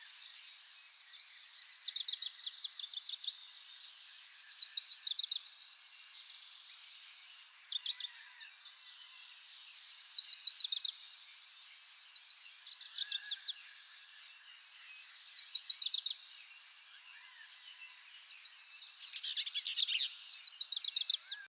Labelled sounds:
Lucy's Warbler (Leiothlypis luciae)